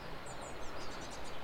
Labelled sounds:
Great Tit (Parus major)
- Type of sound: call
- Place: Baix Empordà (near Begur), Girona, Catalunya, Spain
- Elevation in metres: 90
- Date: 2020-07-05 11:30